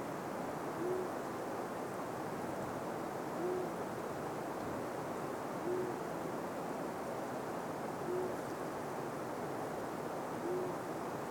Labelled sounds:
Long-eared Owl (Asio otus)
- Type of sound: song